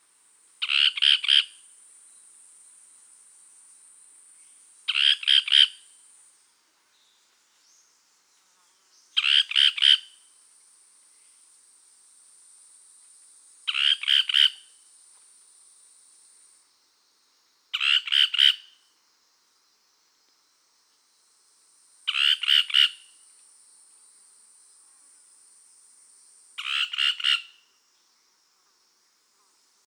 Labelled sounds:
Pernambuco Foliage-gleaner (Automolus lammi)
- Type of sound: song